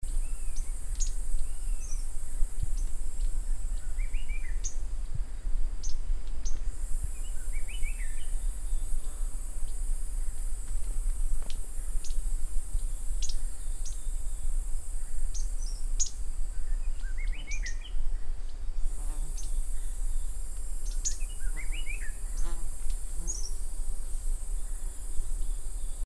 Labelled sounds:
White-bellied Crested Flycatcher (Elminia albiventris)
- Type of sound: call
- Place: Babanki, Mezam, Northwest, Cameroon
- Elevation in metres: 2100
- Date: 2015-11-27 16:30
- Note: Two birds foraging in a forest